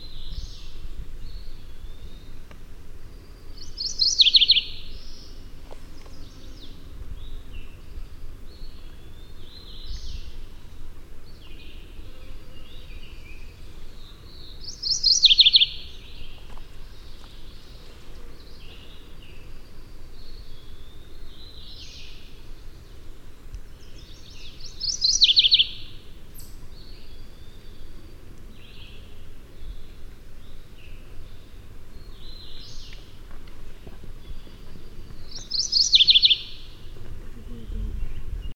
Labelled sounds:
Mourning Warbler (Geothlypis philadelphia)
- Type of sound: song